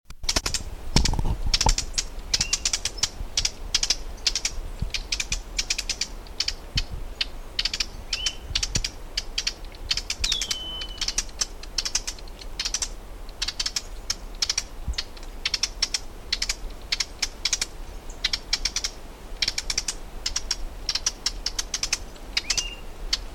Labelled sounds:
Grey-breasted Wood Wren (Henicorhina leucophrys)
- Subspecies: leucophrys
- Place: PNN Alto Guanentá, Reserva Cachalú, Colombia
- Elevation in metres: 1980
- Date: 2001-06-21